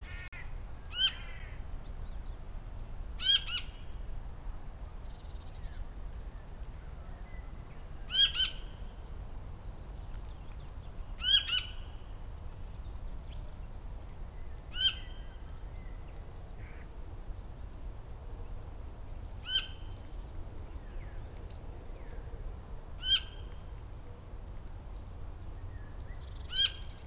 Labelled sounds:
Eurasian Golden Oriole (Oriolus oriolus)
- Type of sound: call
- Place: Dahme-Heideseen (near Heidesee), Brandenburg, Germany
- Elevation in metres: 40
- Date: 2014-08-13 07:24